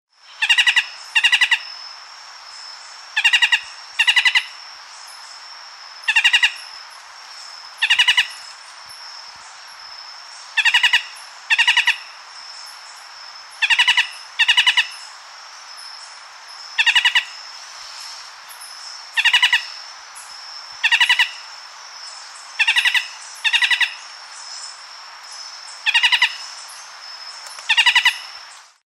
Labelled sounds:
Santa Marta Foliage-gleaner (Clibanornis rufipectus)
- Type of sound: song
- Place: Santa Marta Lorenzo road, Magdalena, Colombia
- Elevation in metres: 500
- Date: 1994-01-03 08:30
- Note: ID certainty 100%. (Archiv. tape 24 side B track 17 seq. A)